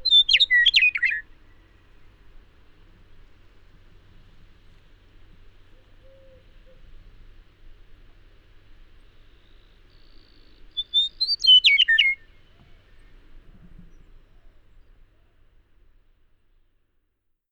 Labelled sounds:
Western Meadowlark (Sturnella neglecta)
- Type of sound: song